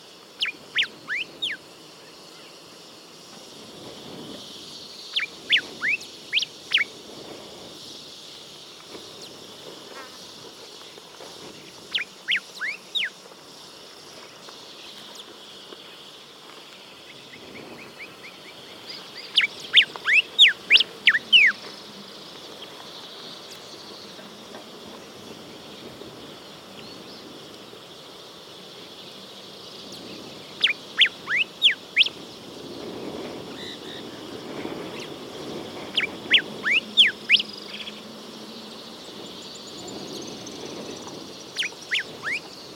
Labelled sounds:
Yellow Cardinal (Gubernatrix cristata)